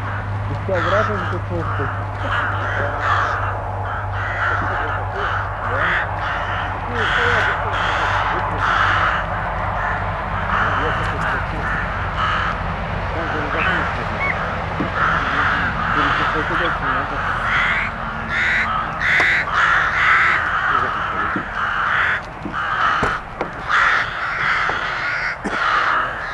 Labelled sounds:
Rook (Corvus frugilegus)
- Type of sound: call